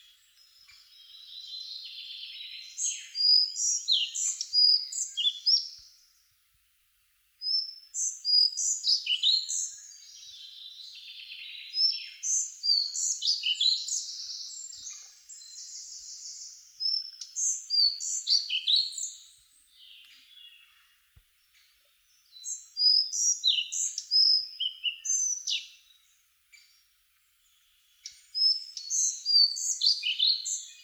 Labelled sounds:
Collared Flycatcher (Ficedula albicollis)
- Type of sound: song